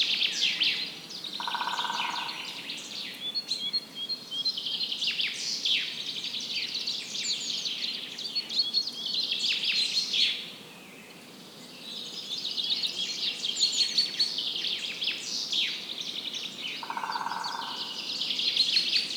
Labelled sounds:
Great Spotted Woodpecker (Dendrocopos major)
- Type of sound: drumming